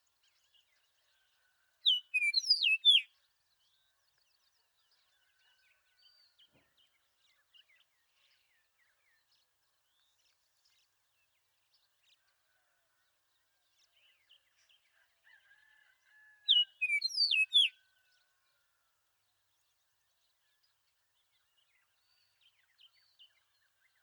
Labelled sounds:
Eastern Meadowlark (Sturnella magna)
- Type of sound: song